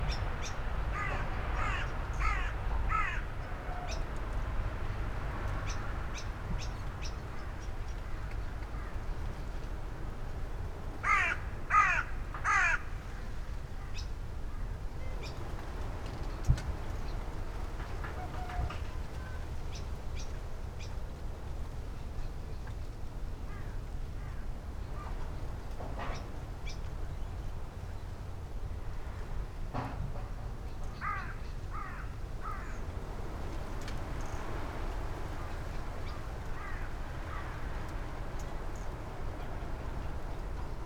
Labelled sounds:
Carrion Crow (Corvus corone)
- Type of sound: call, flight call
- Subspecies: corone
- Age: adult
- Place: Ryedale District, (near Helperthorpe), North Yorkshire, England, United Kingdom
- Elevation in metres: 80
- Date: 2020-01-05 07:58
- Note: Crow call ... SASS ... not filtered ... background noise ... taken from extended recording